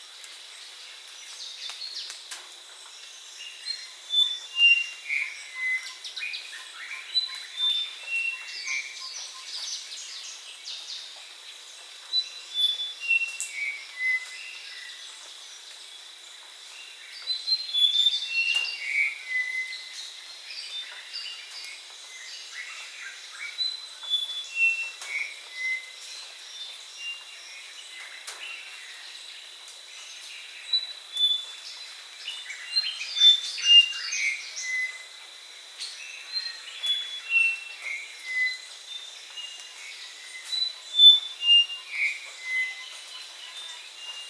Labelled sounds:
Brown-throated Wattle-eye (Platysteira cyanea)
- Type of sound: song